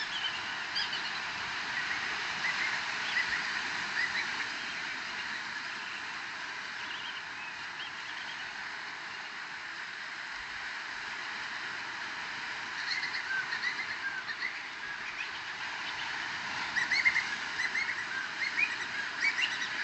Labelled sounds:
Barolo Shearwater (Puffinus baroli)